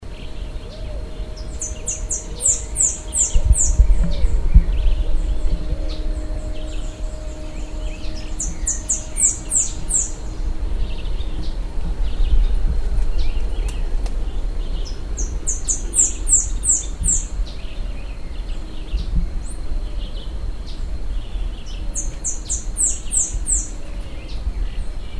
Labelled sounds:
Saffron-billed Sparrow (Arremon flavirostris)
- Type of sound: song
- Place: Porto Ferreira, São Paulo, Brazil
- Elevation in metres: 600
- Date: 2010-11-12 08:00